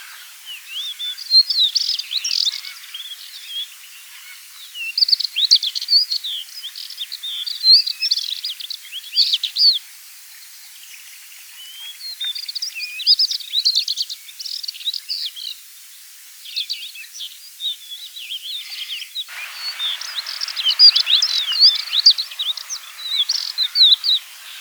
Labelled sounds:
Spectacled Warbler (Curruca conspicillata)
- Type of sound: song
- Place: Saintes-Maries-de-la-Mer, Bouches-du-Rhône, Provence-Alpes-Côte d'Azur, France
- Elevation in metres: 0
- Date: 2017-05-26 20:00